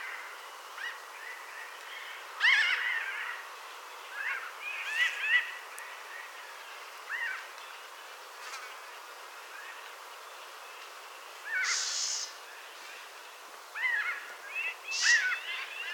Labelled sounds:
Pinyon Jay (Gymnorhinus cyanocephalus)
- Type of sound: call